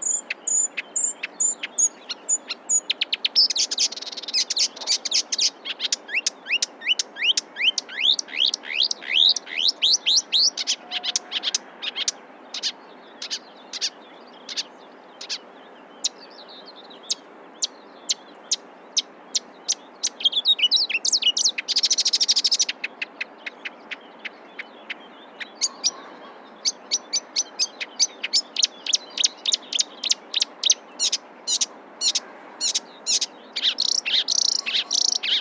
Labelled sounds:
Marsh Warbler (Acrocephalus palustris)
- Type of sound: song